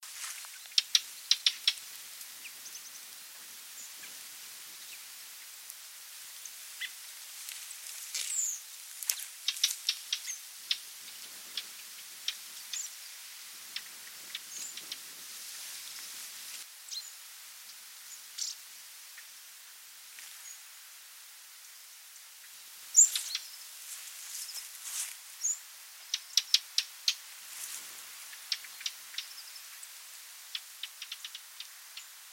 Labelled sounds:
Ring Ouzel (Turdus torquatus)
- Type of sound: call
- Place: Oost-Vlieland, Vlieland, Friesland, Netherlands
- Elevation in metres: 0
- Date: 2015-10-06 10:00